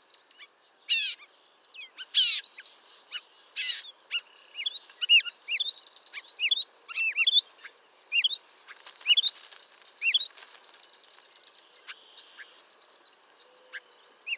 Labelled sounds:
Grey Catbird (Dumetella carolinensis)